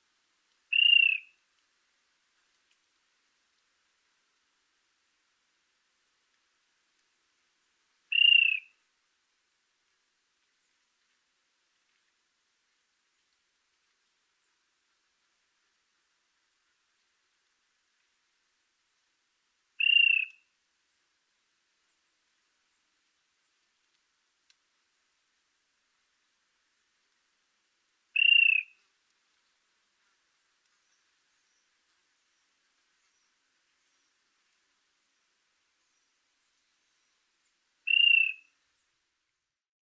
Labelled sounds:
Perija Antpitta (Grallaria saltuensis)
- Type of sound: call